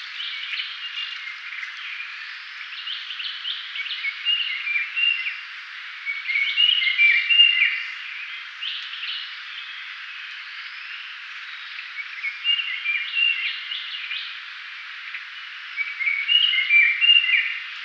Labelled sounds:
Dapple-throat (Arcanator orostruthus)
- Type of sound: song